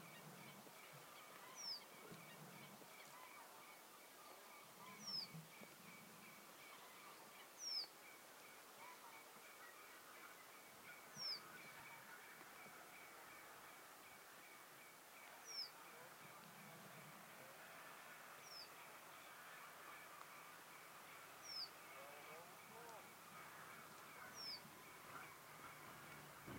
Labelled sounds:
Common Reed Bunting (Emberiza schoeniclus)
- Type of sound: call
- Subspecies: schoeniclus
- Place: Montfoort, Lopik, Utrecht, Netherlands
- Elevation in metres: 0
- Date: 2020-04-10 19:10